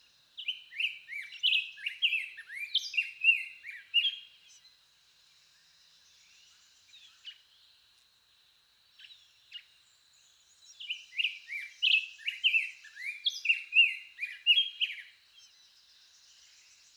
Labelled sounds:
Black-headed Grosbeak (Pheucticus melanocephalus)
- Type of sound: song